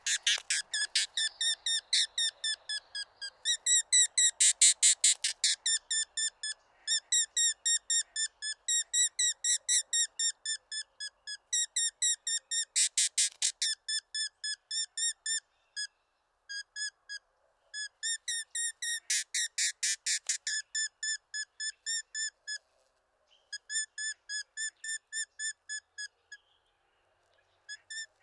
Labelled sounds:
Berylline Hummingbird (Saucerottia beryllina)
- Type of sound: alarm call
- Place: MEX, Oax, oaxaca Jardin Botanico, Mexico
- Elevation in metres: 1600
- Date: 2020-12-27 09:30
- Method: field recording, in the hand